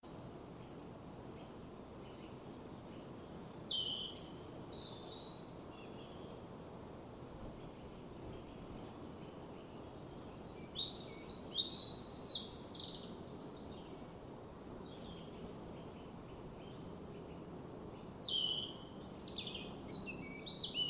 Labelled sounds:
European Robin (Erithacus rubecula)
- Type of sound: song
- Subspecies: rubecula
- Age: adult
- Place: Bilthoven, De Bilt, Utrecht, Netherlands
- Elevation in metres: 10
- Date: 2020-06-25 06:13